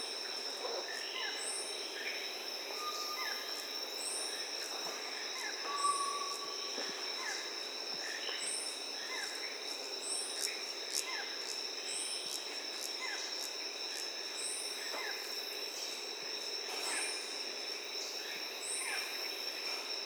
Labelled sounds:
Barred Forest Falcon (Micrastur ruficollis)
- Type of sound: song
- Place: Serranía Sadiri, Madidi NP, La Paz, Bolivia
- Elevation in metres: 900
- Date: 2017-11-10 05:30
- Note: Not sure about the rising 'sweeET' call, Masked tanager? Amplified, high -pass 300 Hz or so